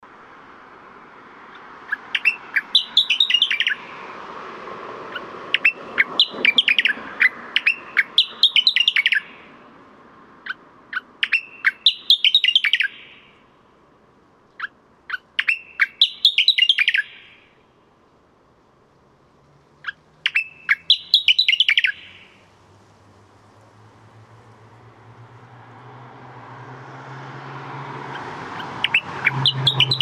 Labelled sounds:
Gray's Grasshopper Warbler (Helopsaltes fasciolatus)
- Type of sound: song
- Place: Sapyeong Station (near Seoul), Seoul, South Korea
- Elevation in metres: 10
- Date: 2022-06-14 02:00